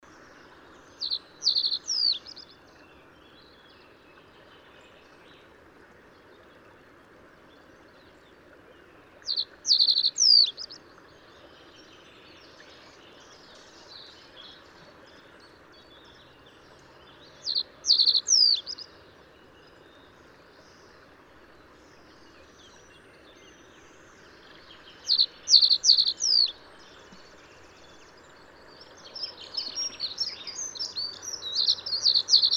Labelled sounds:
Common Reed Bunting (Emberiza schoeniclus)
- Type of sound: song
- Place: Petit-Noir, Jura, Franche-Comté, France
- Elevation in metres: 180
- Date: 2007-04-01 07:00